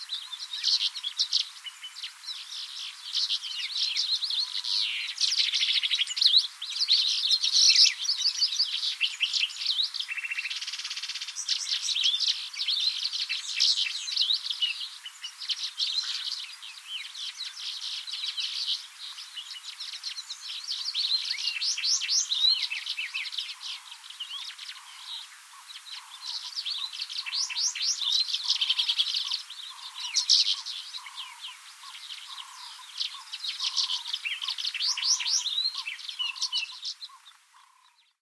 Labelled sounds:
Brimstone Canary (Crithagra sulphurata)